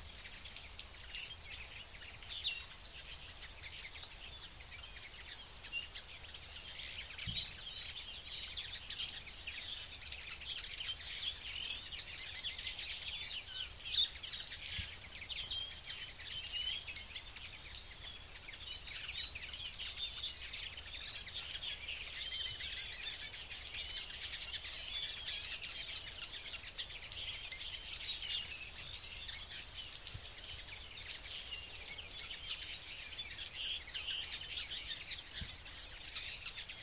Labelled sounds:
Common Linnet (Linaria cannabina)